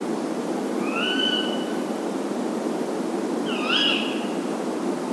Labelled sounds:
Tawny Owl (Strix aluco)
- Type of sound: call
- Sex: female
- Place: Augsburg, Siebentischwald, Siebenbrunner Quellflur (north), Germany
- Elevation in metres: 490
- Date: 2012-12-25 01:00
- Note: In mixed forest by a open area - sound was trapped ...habi: '7-que.North hl.aben'